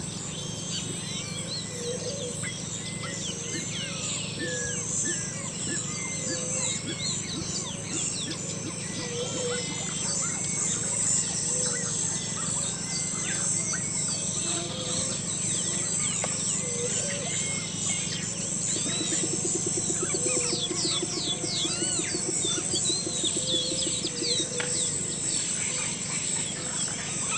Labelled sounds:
Paint-billed Crake (Neocrex erythrops)
- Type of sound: pumping
- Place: Tucupita area, Delta Amac 20 -, Venezuela
- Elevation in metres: 60
- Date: 2003-08-03 07:30